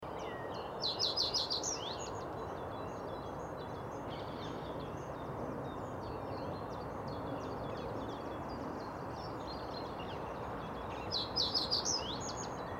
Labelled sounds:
Common Reed Bunting (Emberiza schoeniclus)
- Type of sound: song
- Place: Thorpe Park, o/s Thorpe Park (near Chertsey), Surrey, England, United Kingdom
- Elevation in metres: 20
- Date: 2014-03-14 07:00